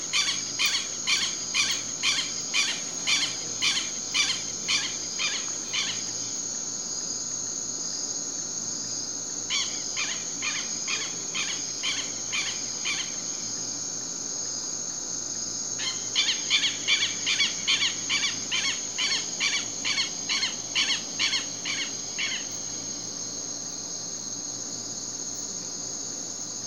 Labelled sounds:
Southern Lapwing (Vanellus chilensis)
- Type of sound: call
- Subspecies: lampronotus
- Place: Machadinho D'Oeste, Rondônia, Brazil
- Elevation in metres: 80
- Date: 2018-07-24 21:00
- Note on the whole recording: Several birds calling at night from a football pitch